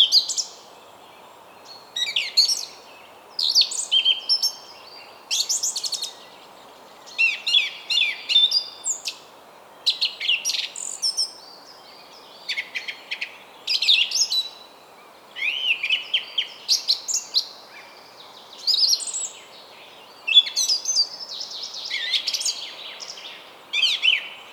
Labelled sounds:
Song Thrush (Turdus philomelos)
- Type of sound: song